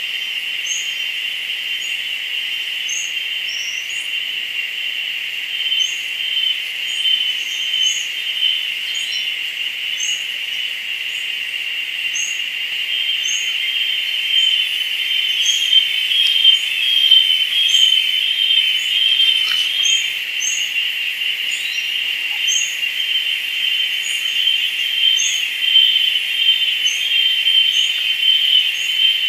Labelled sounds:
Flame-crested Tanager (Loriotus cristatus)
- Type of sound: call
- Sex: male
- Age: adult
- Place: Taquaral de Goiás, Taquaral de Goiás, Goiás, Brazil
- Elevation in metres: 750
- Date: 2021-10-21 9:05